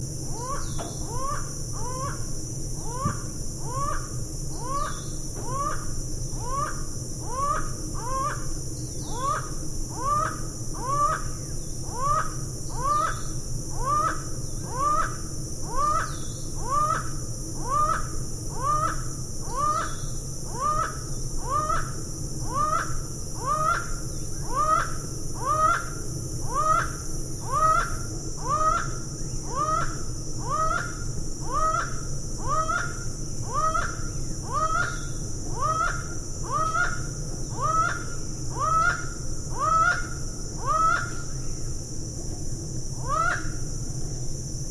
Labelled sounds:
Laughing Falcon (Herpetotheres cachinnans)
- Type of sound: song
- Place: Minatitlan, refineria de SAnta Alejandrina, Veracruz, Mexico
- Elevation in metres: 40
- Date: 2016-05-01 22:30